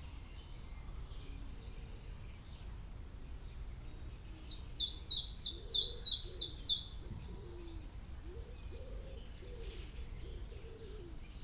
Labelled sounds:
Common Chiffchaff (Phylloscopus collybita)
- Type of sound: song